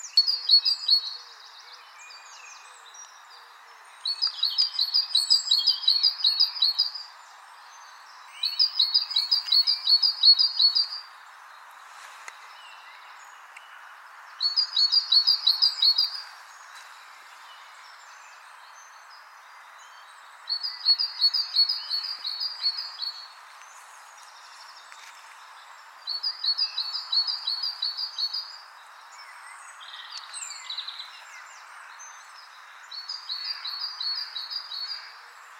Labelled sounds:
Great Tit (Parus major)
- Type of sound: song
- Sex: male
- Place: Dommelplantsoen, Eindhoven, Noord-Brabant, Netherlands
- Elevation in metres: 20
- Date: 2020-03-14 10:27